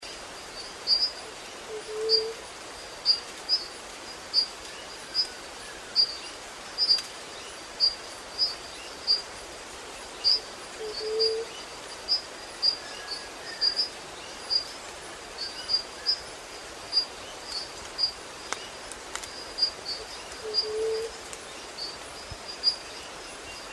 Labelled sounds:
White-tipped Dove (Leptotila verreauxi)
- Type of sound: song
- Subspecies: decolor
- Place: El Airo, Espindola, Loja, Ecuador
- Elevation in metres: 1800
- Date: 2013-01-10 10:30